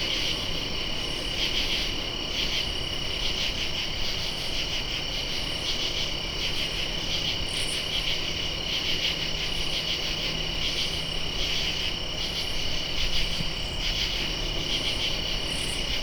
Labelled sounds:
Pine Tree Cricket (Oecanthus pini)
- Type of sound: calling song